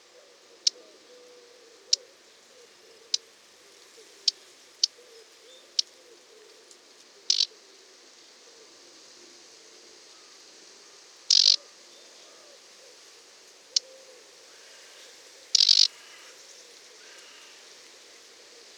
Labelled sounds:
Marsh Warbler (Acrocephalus palustris)
- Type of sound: "tek", call, rattle
- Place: Gif-sur-Yvette, Essonne, Île-de-France, France
- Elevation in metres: 70
- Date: 2020-08-02 06:00